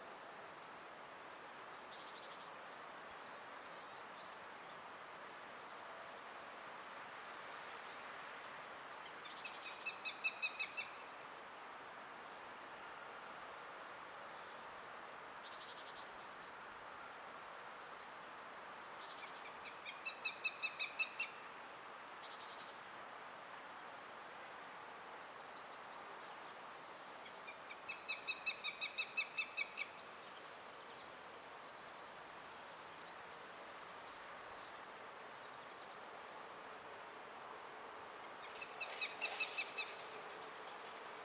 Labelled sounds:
Eurasian Jay (Garrulus glandarius)